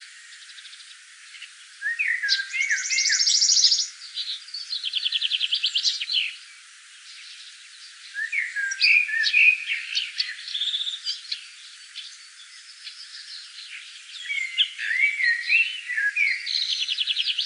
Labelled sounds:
Wood Warbler (Phylloscopus sibilatrix)
- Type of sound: song
- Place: Augsburg, Bavarian Swabia, Bavaria, Germany
- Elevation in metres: 500
- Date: 2013-05-02 10:30